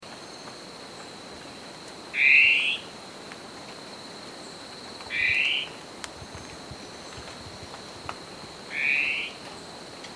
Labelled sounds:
Slaty-backed Nightingale-Thrush (Catharus fuscater)
- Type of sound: alarm call
- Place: Paty Trail, Huanuco dept., Peru
- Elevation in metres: 1800
- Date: 2013-10-24 10:30